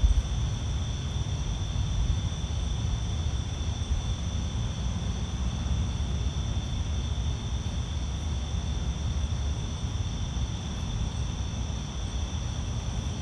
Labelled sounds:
Pine Tree Cricket (Oecanthus pini)
- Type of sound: calling song